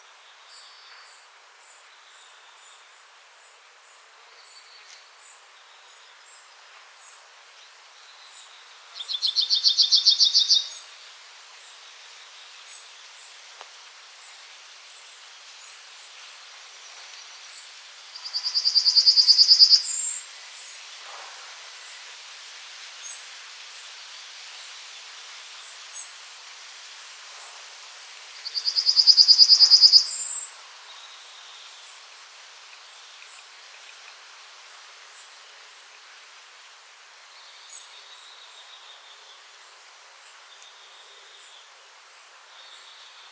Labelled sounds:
Yellowhammer (Emberiza citrinella)